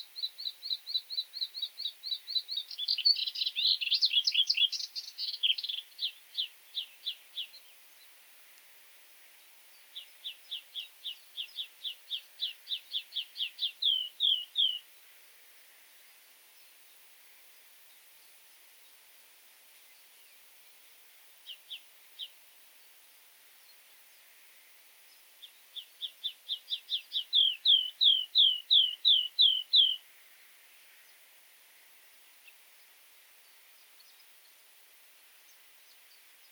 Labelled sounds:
Melodious Warbler (Hippolais polyglotta)
- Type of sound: song